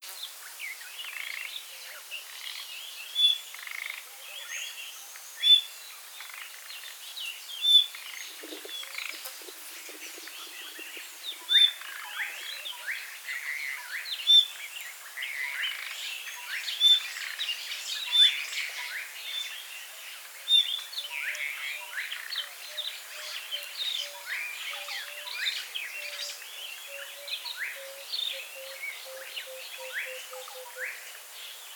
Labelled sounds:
Common Nightingale (Luscinia megarhynchos)
- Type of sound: call
- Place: Tortilis Camp, Amboseli, Kajiado County, Kenya
- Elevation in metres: 1100
- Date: 2024-01-15 11:27
- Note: Same bird as XC862772. Bird singing low down in thick bush in Acacia woodland. Recording amplified and high pass filter applied using Audacity